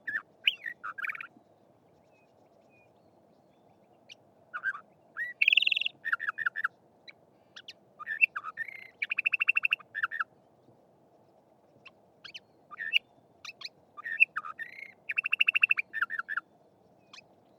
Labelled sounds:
Lesser Swamp Warbler (Acrocephalus gracilirostris)
- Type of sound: song